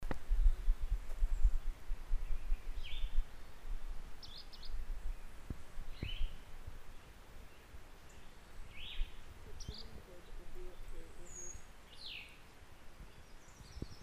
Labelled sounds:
Northern Tufted Flycatcher (Mitrephanes phaeocercus)
- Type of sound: pair communicating during nest-building phase; apparent male doing most vocalizi
- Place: Upper Ramsey Canyon, Cochise County, Arizona, United States
- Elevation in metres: 2000
- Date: 2016-05-09 13:00